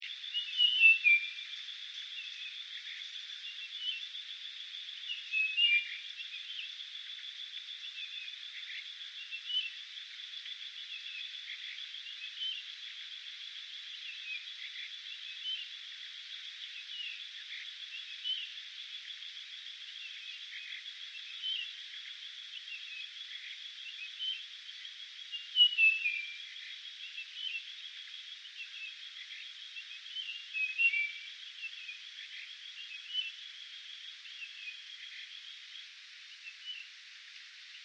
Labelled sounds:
White-starred Robin (Pogonocichla stellata)
- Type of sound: song
- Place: Ndundulu, Udzungwa Mts, Iringa Region, Tanzania
- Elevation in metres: 1720
- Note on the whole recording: Two or possible three individuals can be heard participating in this song - or are they females answering?